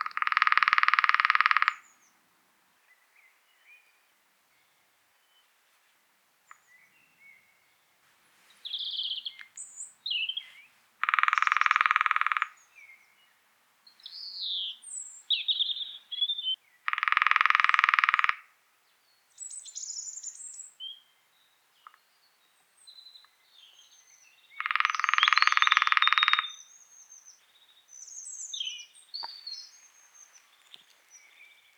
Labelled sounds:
Lesser Spotted Woodpecker (Dryobates minor)